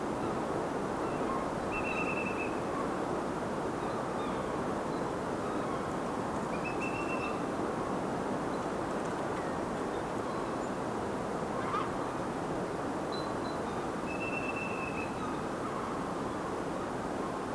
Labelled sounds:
Eurasian Whimbrel (Numenius phaeopus)
- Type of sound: call, flight call, nocturnal flight call
- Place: Filey, North Yorkshire, England, United Kingdom
- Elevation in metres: 40
- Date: 2022-05-04 01:22